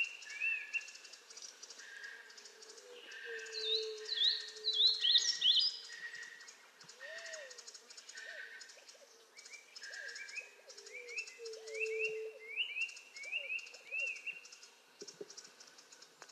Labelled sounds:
Red-breasted Chat (Granatellus venustus)
- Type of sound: song